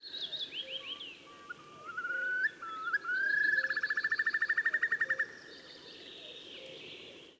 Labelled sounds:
Eurasian Whimbrel (Numenius phaeopus)
- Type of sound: song
- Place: Hangasjärvi, Kuusamo, Finland
- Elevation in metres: 260
- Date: 2008-06-05 04:37